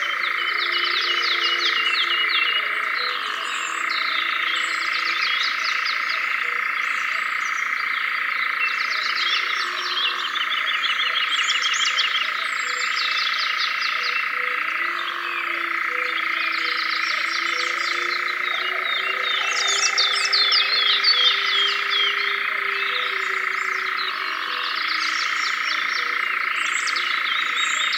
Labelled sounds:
European Nightjar (Caprimulgus europaeus)